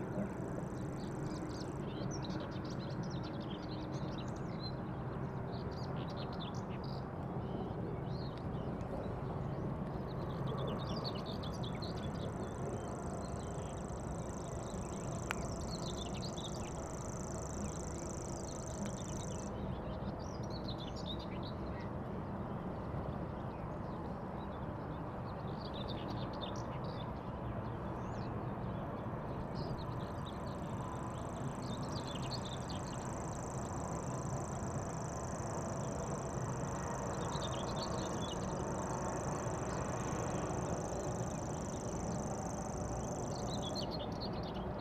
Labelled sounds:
Common Grasshopper Warbler (Locustella naevia)
- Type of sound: song
- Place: Rozvadiv, Mykolaivs'kyi district, L'vivs'ka oblast, Ukraine
- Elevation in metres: 240
- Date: 2023-06-08 20:30